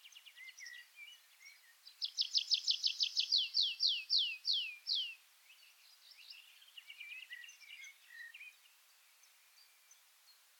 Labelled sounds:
Tree Pipit (Anthus trivialis)
- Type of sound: song